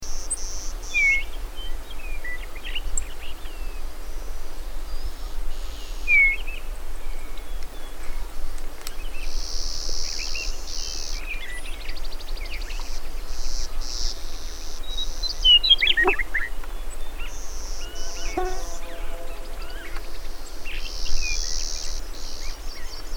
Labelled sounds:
Western Meadowlark (Sturnella neglecta)
- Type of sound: call, song
- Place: Chaplin Lake, SK, Canada
- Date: 2013-05-26 14:10